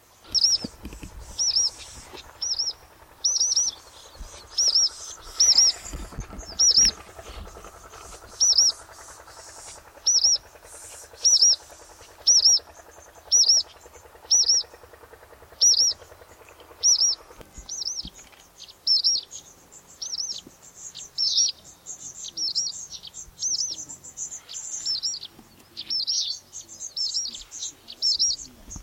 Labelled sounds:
Robin Accentor (Prunella rubeculoides)
- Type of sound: call
- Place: Hainan, Qinghai, China
- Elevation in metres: 3900
- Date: 2014-07-04 16:00